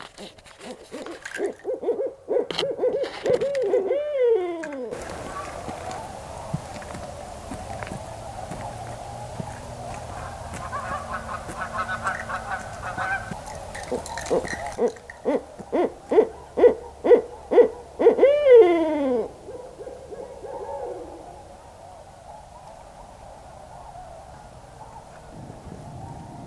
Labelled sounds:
Barred Owl (Strix varia)
- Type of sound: call
- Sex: female, male
- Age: adult
- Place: Trempealeau, Trempealeau County, Wisconsin, Perrot SP, United States
- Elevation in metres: 220
- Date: 2017-03-06 21:19
- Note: Recordist trimmed out set up equipment sounds and footsteps. BDOW's in swamp oak forest 25 meters from delta of Trempealeau River mouth with numerous flocks of various waterfowl therein. Equipment: Sony ICD-AX412